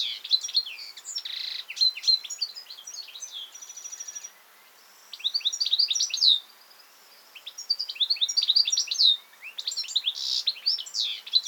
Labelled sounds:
European Goldfinch (Carduelis carduelis)
- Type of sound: song